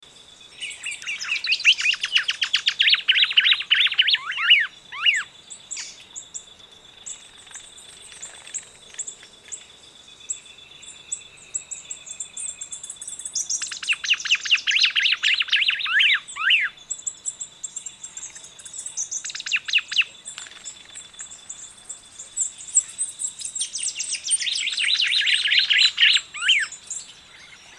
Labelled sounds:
Blue-winged Mountain Tanager (Anisognathus somptuosus)
- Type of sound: call
- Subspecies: flavinucha
- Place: Miguelito Pipeline Rd., Cochabamba dept., Bolivia
- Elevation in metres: 1700
- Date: 2013-08-19 08:40
- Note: natural vocalization; calls given from a pair of birds when one of the pair flew in to join the other near the top of some tall brush at the edge of secondary forest, a la brush-finch pair excitement calls